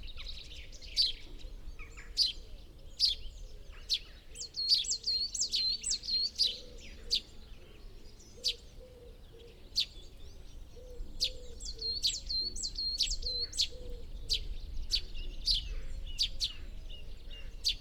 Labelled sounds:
Coal Tit (Periparus ater)
- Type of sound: call